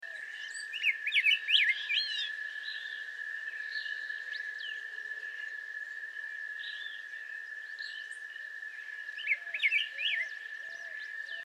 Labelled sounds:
Black-backed Grosbeak (Pheucticus aureoventris)
- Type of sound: song
- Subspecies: aureoventris
- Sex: male
- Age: adult
- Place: Reserva Paraba Frente Roja (Armonia), Departamento de Cochabamba, Bolivia
- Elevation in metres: 1500
- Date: 2021-11-20 09:50
- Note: very little singing while we were here (three days)